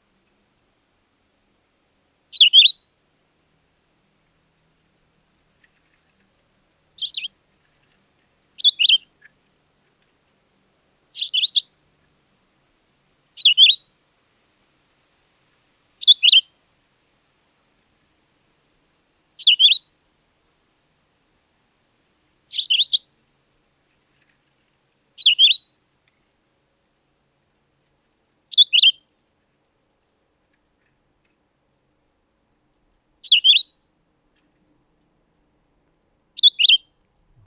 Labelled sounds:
Philadelphia Vireo (Vireo philadelphicus)
- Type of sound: song